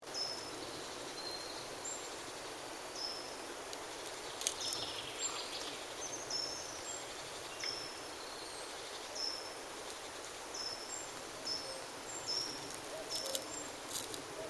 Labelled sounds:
Short-toed Treecreeper (Certhia brachydactyla)
- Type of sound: call
- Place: La Teste-de-Buch, Gironde, Aquitaine, France
- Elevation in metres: 30